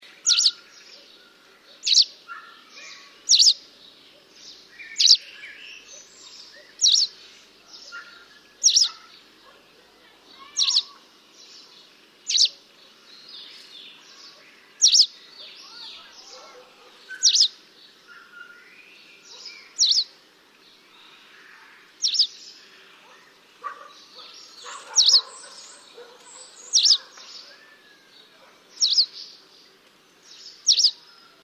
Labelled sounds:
White Wagtail (Motacilla alba)
- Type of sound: call
- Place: Bellaguarda, Les Garrigues, Catalunya, Spain
- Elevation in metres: 650
- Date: 2015-04-25 20:31